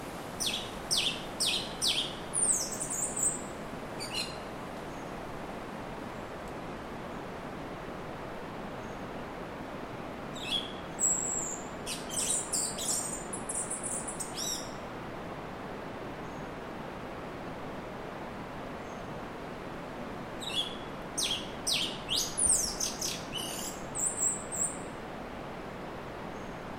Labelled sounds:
Yellow-legged Thrush (Turdus flavipes)
- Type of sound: song
- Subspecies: flavipes
- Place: Serra dos Órgãos National Park - RJ, Brazil
- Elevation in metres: 1400
- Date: 2016-01-07 09:15
- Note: Montane forest. Bird perched on a tree at Pedra do Sino trail